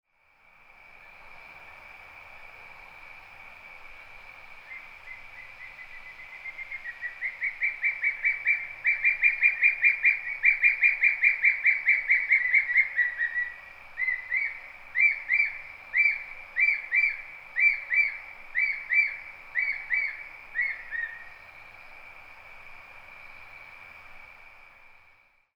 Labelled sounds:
Spotted Thick-knee (Burhinus capensis)
- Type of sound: song
- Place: Elardus Park, Pretoria, Gauteng, South Africa
- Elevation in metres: 1500
- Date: 2015-11-18 03:00
- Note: Two birds singing intermittently throughout the night on a lawn behind my house. Recorded through a window from inside the house. Even at 03:00 there is still a lot of hum in the background in this suburban setting